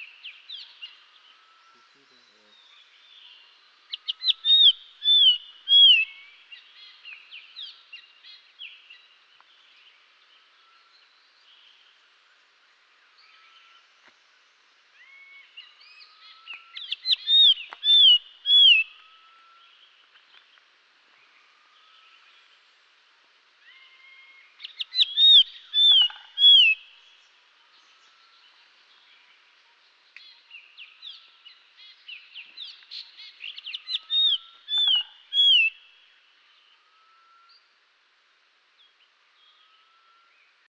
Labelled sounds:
Black-winged Cuckooshrike (Lalage melaschistos)
- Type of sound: song